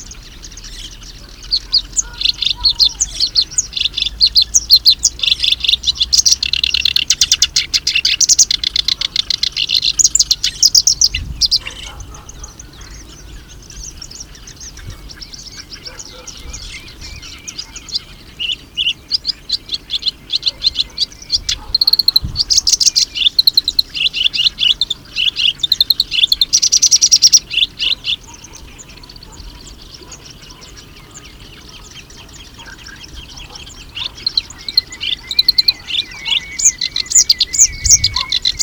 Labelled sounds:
Black-browed Reed Warbler (Acrocephalus bistrigiceps)
- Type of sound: song